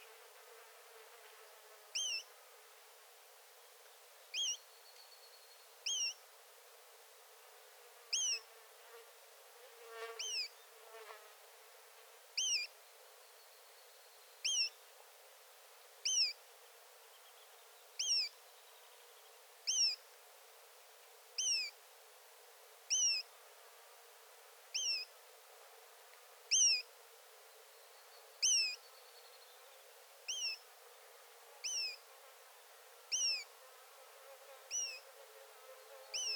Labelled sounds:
Itatiaia Spinetail (Asthenes moreirae)
- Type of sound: call